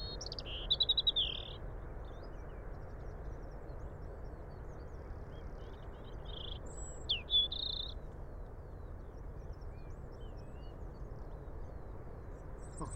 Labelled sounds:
European Robin (Erithacus rubecula)